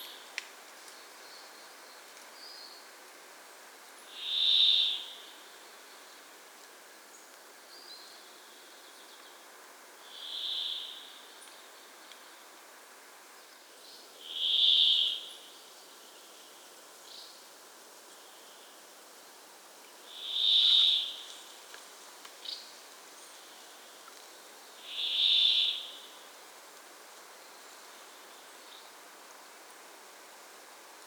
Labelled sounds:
Brambling (Fringilla montifringilla)
- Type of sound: song